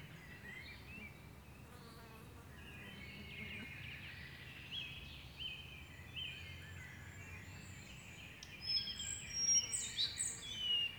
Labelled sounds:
Collared Flycatcher (Ficedula albicollis)
- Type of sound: song